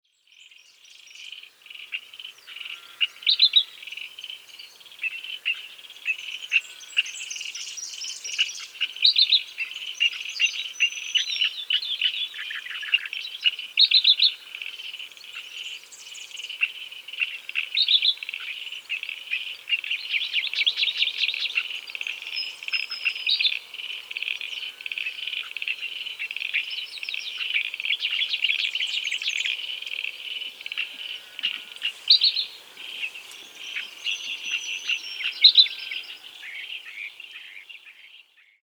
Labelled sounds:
Australian Reed Warbler (Acrocephalus australis)
- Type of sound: call, subsong
- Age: adult
- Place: Wesley Vale, Latrobe Council, Tasmania, Australia
- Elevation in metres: 0
- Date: 2019-10-23 09:30